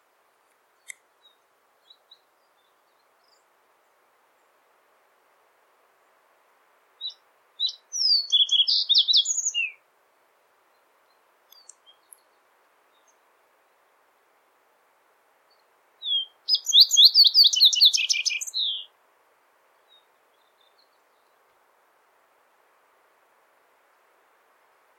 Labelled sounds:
Thick-billed Fox Sparrow (Passerella megarhyncha)
- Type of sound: song
- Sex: male
- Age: adult
- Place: Sierra Nevada (near Independence), Inyo County, California, United States
- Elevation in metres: 2800
- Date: 2020-05-09 12:00
- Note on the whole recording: Lodgepole and Aspen forest Tascam DR-05 Audacity